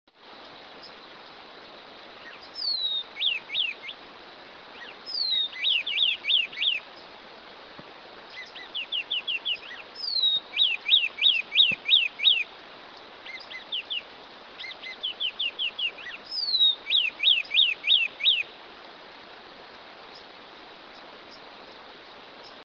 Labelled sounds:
Masked Gnatcatcher (Polioptila dumicola)
- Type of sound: song
- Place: Brazil 1Brasília National Park, Brasília/DF., Brazil
- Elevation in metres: 1086
- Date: 2011-07-07 08:10